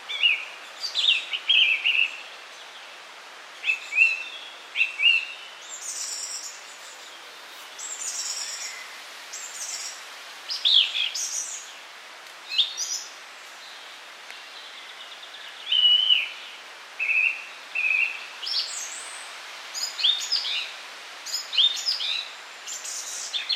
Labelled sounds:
Song Thrush (Turdus philomelos)
- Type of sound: song